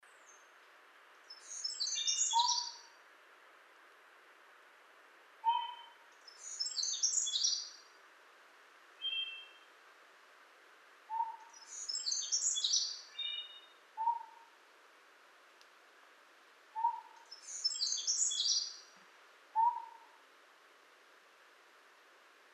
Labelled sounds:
Blue-throated Motmot (Aspatha gularis)
- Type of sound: call
- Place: Campamento El Triunfo, Chiapas, Mexico
- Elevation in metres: 1900
- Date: 2015-03-23 14:59